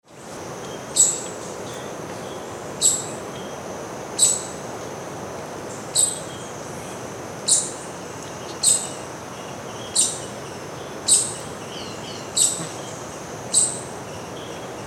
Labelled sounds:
Scaly-throated Foliage-gleaner (Anabacerthia variegaticeps)
- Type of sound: call
- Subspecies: temporalis
- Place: Pichincha: ridge between Río Mindo and Río Nambillo, 3 km SE Mindo, Ecuador
- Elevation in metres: 1600
- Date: 1995-12-04 07:45